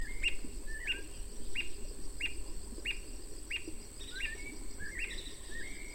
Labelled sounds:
Squirrel Cuckoo (Piaya cayana)
- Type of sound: song
- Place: Temimilcingo, Morelos, Mexico
- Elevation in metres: 1000
- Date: 2014-06-08 08:30